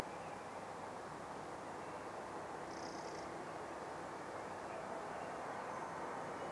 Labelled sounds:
Mistle Thrush (Turdus viscivorus)
- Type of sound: call, flight call, nocturnal flight call
- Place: Résidence Bichat (near Châlons-en-Champagne), Marne, Grand Est, France
- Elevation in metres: 90
- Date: 2024-02-21 05:30